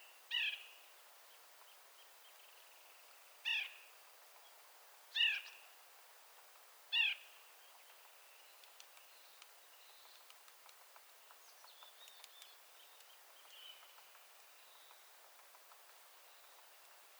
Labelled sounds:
White-breasted Nuthatch (Sitta carolinensis)
- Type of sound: call